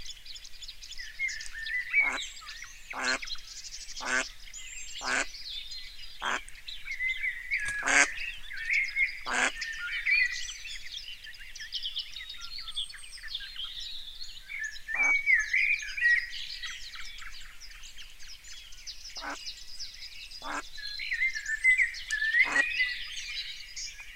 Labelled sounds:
Mallard (Anas platyrhynchos)
- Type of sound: call